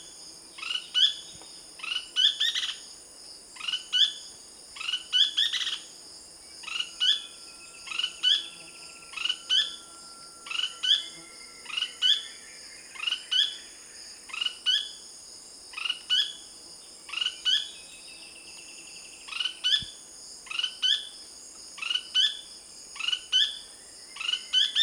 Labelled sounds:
Chestnut-throated Spinetail (Synallaxis cherriei)
- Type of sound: song